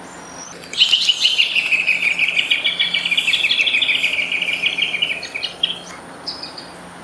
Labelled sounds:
Lesser Hornero (Furnarius minor)
- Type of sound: song
- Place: Iranduba, Amazonas, Brazil
- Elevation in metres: 40
- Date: 2019-08-04 8:11